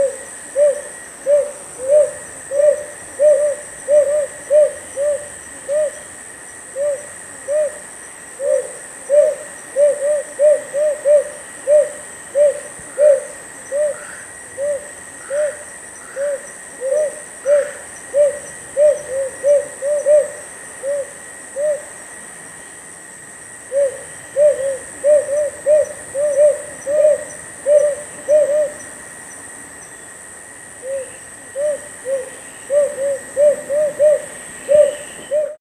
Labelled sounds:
Northern Boobook (Ninox japonica)
- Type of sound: song